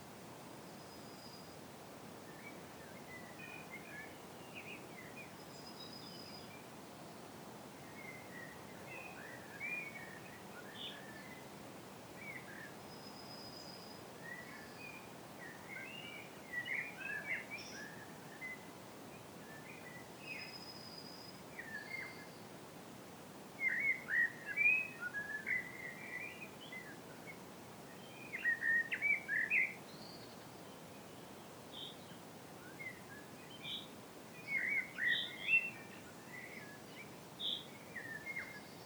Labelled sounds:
Common Blackbird (Turdus merula)
- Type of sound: song